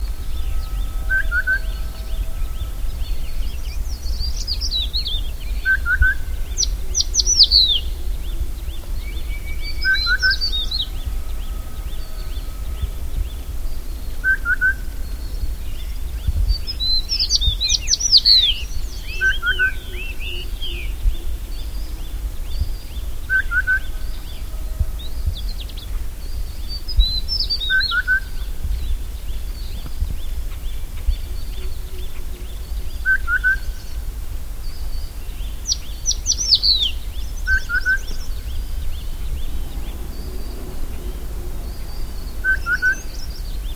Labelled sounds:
Streak-breasted Scimitar Babbler (Pomatorhinus ruficollis)
- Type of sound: song
- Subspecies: stridulus
- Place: Guangxi province, Yizhou, Beishanzhen, Shanli, China
- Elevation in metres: 240
- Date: 2011-04-11